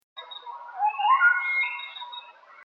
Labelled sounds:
Western Oriole (Oriolus brachyrynchus)
- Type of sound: call
- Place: Sebitoli, Kibale Forest, Uganda
- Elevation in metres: 1469
- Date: 2010-08-06 11:53